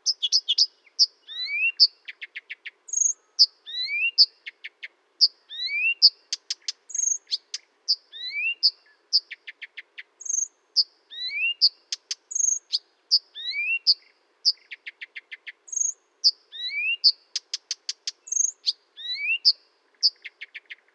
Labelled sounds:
Blyth's Reed Warbler (Acrocephalus dumetorum)
- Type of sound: song